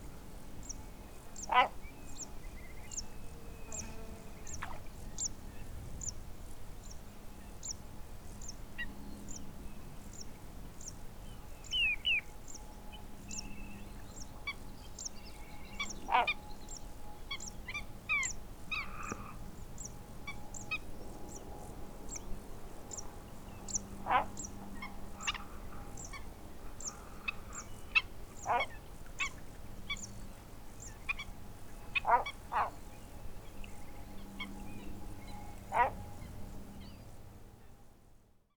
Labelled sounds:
Great Black-backed Gull (Larus marinus)
- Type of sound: call